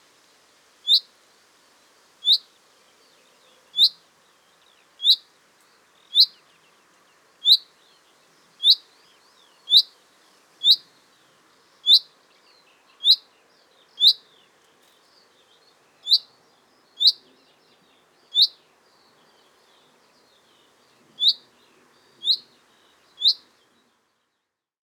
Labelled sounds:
Common Chaffinch (Fringilla coelebs)
- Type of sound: rain call